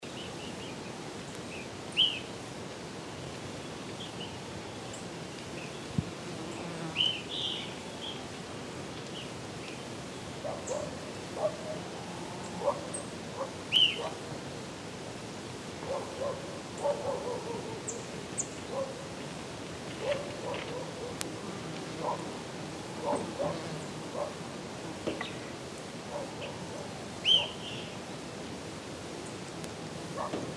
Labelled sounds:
Sierran Elaenia (Elaenia pallatangae)
- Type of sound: burred call
- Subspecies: pallatangae
- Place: Carchi: Loma Laurel, Ecuador
- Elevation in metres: 2350
- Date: 1997-08-12 16:30